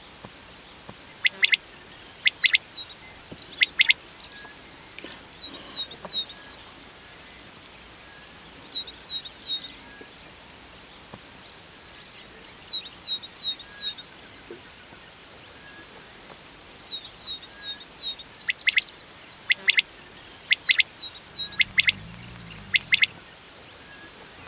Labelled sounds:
Common Quail (Coturnix coturnix)
- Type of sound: call
- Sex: male
- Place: Aberdeen Plain, Western District, Eastern Cape, South Africa
- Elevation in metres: 170
- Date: 2015-09-26 10:30
- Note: Male Common Quail singing from open grassland